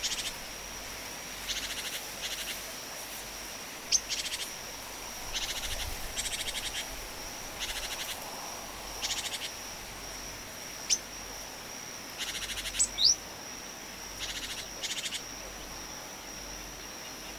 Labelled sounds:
Great Tit (Parus major)
- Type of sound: song